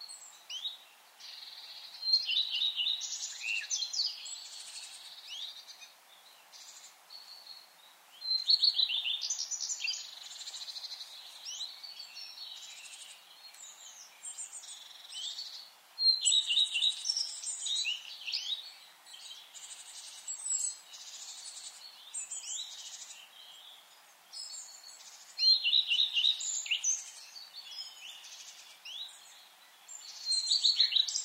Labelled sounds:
Common Redstart (Phoenicurus phoenicurus)
- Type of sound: song